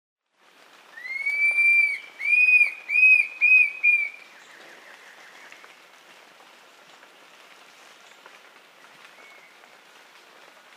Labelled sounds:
Tufted Antshrike (Mackenziaena severa)
- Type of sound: song
- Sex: male
- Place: Fazenda montes claros, Sao Jose dos Campos, state of Sao Paulo, Brazil
- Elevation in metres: 700
- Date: 2013-07-07 09:30